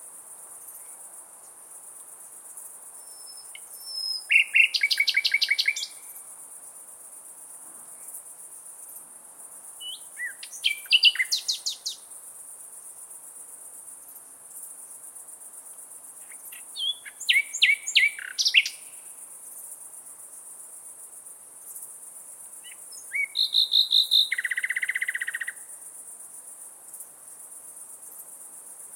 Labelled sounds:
Common Nightingale (Luscinia megarhynchos)
- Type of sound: song